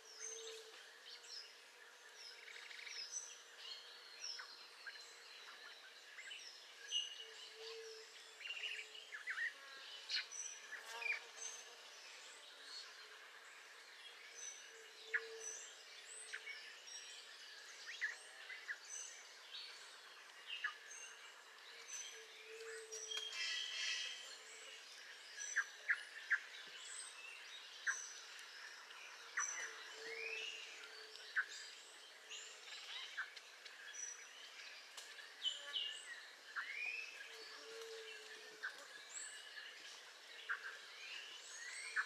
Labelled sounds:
Rufous-backed Thrush (Turdus rufopalliatus)